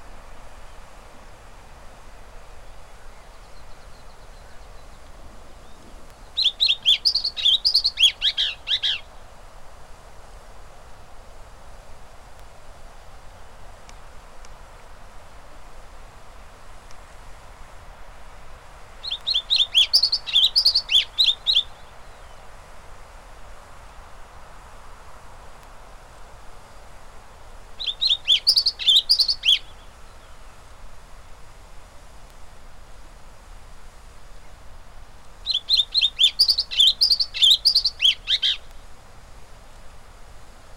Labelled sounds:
Plumbeous Seedeater (Sporophila plumbea)
- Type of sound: song